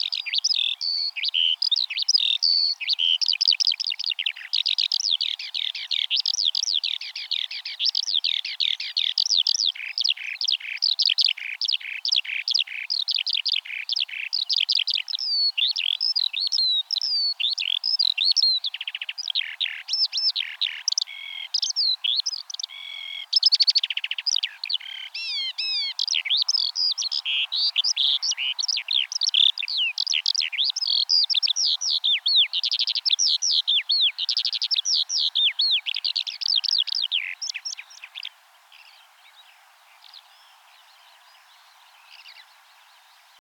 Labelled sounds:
Eurasian Skylark (Alauda arvensis)
- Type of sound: song